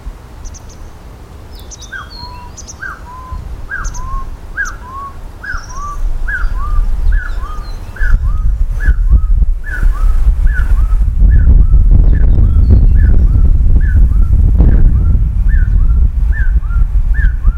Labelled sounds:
Taiwan Partridge (Arborophila crudigularis)
- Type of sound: song